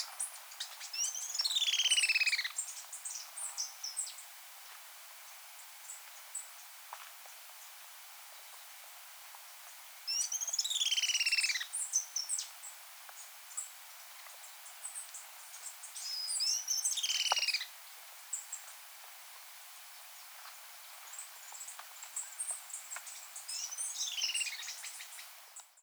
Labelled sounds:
White-banded Tyrannulet (Mecocerculus stictopterus)
- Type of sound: call
- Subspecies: taeniopterus
- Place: Cresta San Lorenzo, Amazonas, Peru
- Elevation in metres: 3100
- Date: 2023-03-09 10:00